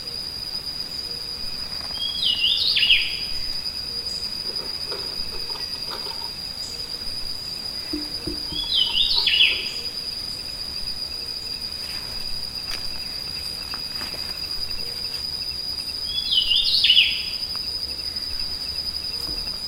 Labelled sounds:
Speckle-breasted Wren (Pheugopedius sclateri)
- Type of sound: long song